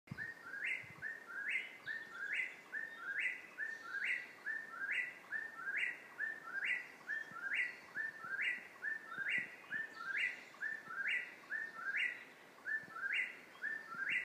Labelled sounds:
Eastern Whip-poor-will (Antrostomus vociferus)
- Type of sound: song
- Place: Chestnut Mountain, Chattahoochee National Forest, Rabun County, Georgia, United States
- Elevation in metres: 800
- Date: 2015-04-26 06:30